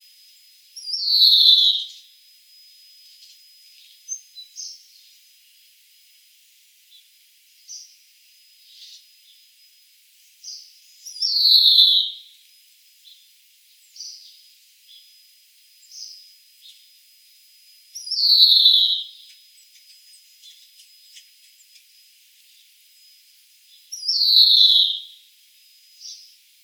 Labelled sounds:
European Greenfinch (Chloris chloris)
- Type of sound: song
- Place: Augsburg, Vogelmauer 13, Germany
- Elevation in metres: 480
- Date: 2015-04-16